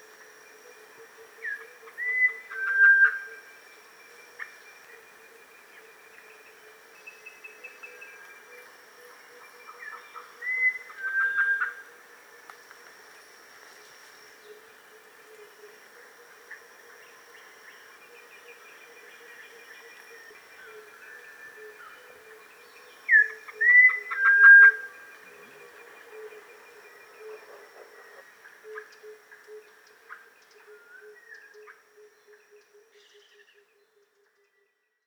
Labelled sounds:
Brown Illadopsis (Illadopsis fulvescens)
- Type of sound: song